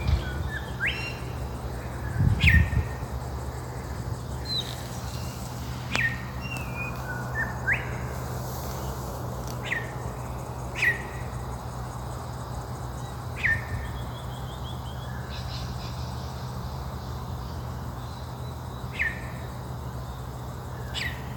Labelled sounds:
Grey Shrikethrush (Colluricincla harmonica)
- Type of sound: song
- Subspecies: harmonica
- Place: Nudgee Beach, Brisbane City, Queensland, Australia
- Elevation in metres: 0
- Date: 2020-12-01 07:56